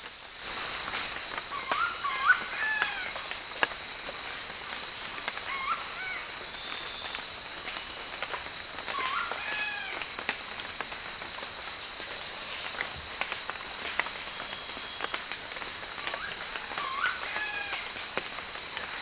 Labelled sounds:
Scaly-breasted Woodpecker (Celeus grammicus)
- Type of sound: song
- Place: Amazonas, Leticia, Reserva Biológica El Zafire, Colombia
- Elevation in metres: 150
- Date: 2007-12-02 6:35